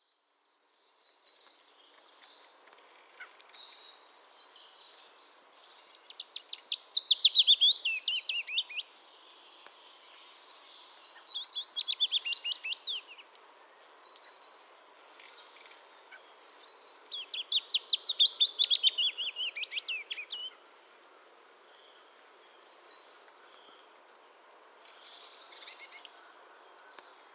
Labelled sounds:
Willow Warbler (Phylloscopus trochilus)
- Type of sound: song
- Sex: male
- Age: adult
- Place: Angarnsjöängen, Vallentuna Municipality, Stockholms län, Sweden
- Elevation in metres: 10
- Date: 2022-04-30 11:30
- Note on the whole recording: Recently returned bird, feeding and singing from willow at wetland site